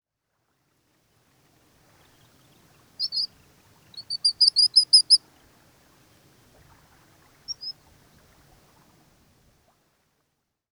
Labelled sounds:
Common Sandpiper (Actitis hypoleucos)
- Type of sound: call, flight call
- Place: Jiuduansha Wetland National Nature Reserve, Shanghai, China
- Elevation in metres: 0
- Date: 2023-09-08 15:02